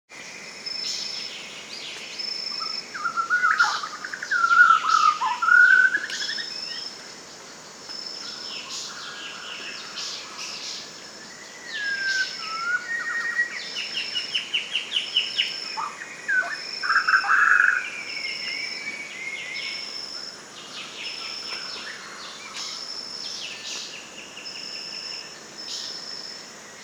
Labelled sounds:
White-crowned Shama (Copsychus stricklandii)
- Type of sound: song
- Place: Borneo Rainforest Lodge, Danum Valley, Sabah, Borneo, Malaysia
- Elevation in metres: 150
- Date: 2013-12-26 09:08